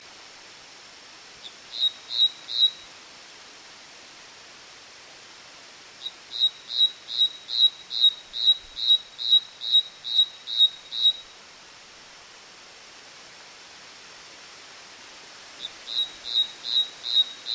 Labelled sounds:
Javan Bush Warbler (Locustella montis)
- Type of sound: song
- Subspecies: timorensis
- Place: Mainang, Alor, Indonesia
- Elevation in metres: 1000
- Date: 2010-01-13 08:00